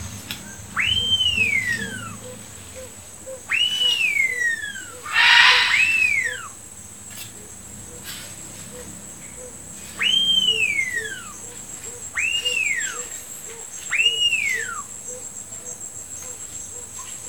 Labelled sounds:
Blue-billed Curassow (Crax alberti)
- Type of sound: song
- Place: El Paujil ProAves Reserve, Santander, Colombia
- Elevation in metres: 190
- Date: 2019-08-09 17:21